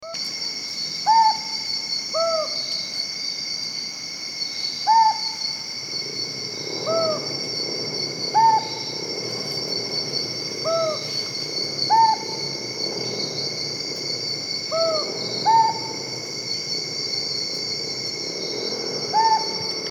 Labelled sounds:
Little Sumba Hawk-Owl (Ninox sumbaensis)
- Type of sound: duet, song
- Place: Km 70, Lewa-Waikabubak Hwy, Sumba, Indonesia
- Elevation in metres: 500
- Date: 2012-08-11 19:30
- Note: Location is approximate